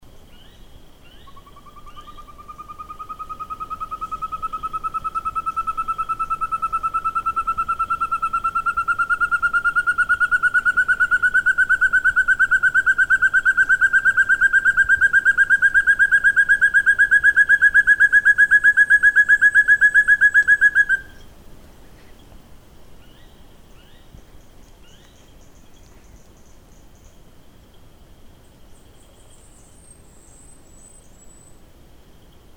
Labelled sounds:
Barred Antthrush (Chamaeza mollissima)
- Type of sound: song
- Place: Cusco, Manu, EB Wayqecha, Peru
- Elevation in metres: 2900
- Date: 2010-09-14 09:30